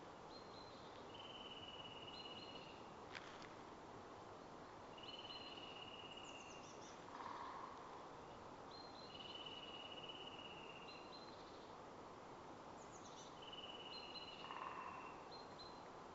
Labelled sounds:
Eurasian Nuthatch (Sitta europaea)
- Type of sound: song